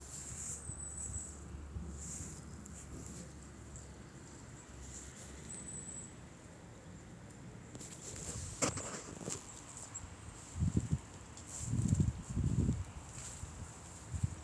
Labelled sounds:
European Goldfinch (Carduelis carduelis)
- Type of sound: call, flight call
- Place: Gmina Kęty (near Kęty), Powiat oświęcimski, Małopolskie, Poland
- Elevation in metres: 280
- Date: 2023-12-30 13:44